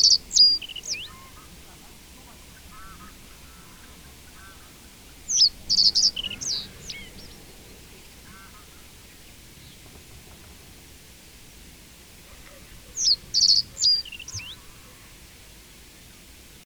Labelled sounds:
Common Reed Bunting (Emberiza schoeniclus)
- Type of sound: song